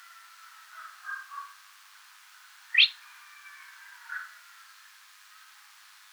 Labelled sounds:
Spotted Crake (Porzana porzana)
- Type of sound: flight call, nocturnal flight call
- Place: Aljarafe (near Sanlúcar la Mayor), Sevilla, Andalucía, Spain
- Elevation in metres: 140
- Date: 2023-03-22 04:30
- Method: in the hand